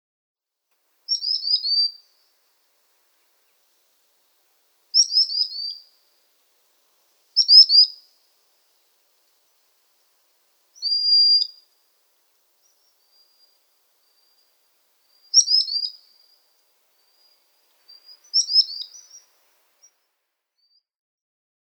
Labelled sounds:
Common Sandpiper (Actitis hypoleucos)
- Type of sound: song
- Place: Stange, Hedmark, Norway
- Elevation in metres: 150
- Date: 2013-07-14 11:00